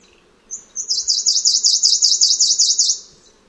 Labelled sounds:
Claudia's Leaf Warbler (Phylloscopus claudiae)
- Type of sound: song
- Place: Aba Zangzuqiangzuzizhizhou, Sichuan Sheng, China
- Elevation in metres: 2900
- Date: 2016-06-10 10:30